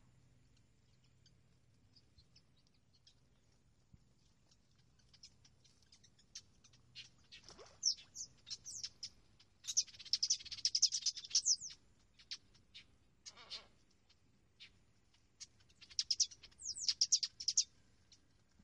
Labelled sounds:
Black-headed Weaver (Ploceus melanocephalus)